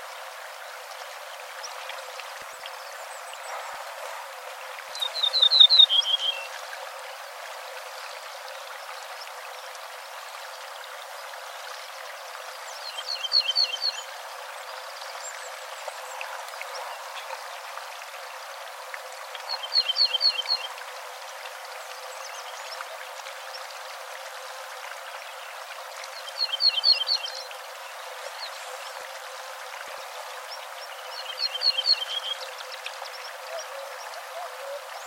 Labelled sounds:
Ortolan Bunting (Emberiza hortulana)
- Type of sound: song